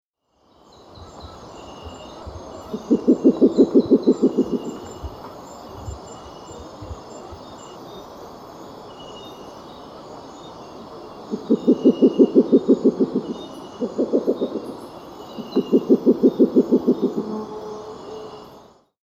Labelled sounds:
Spectacled Owl (Pulsatrix perspicillata)
- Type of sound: song
- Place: ACTS Explornapo, Loreto, Peru
- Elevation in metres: 120
- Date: 2010-07-25 5:00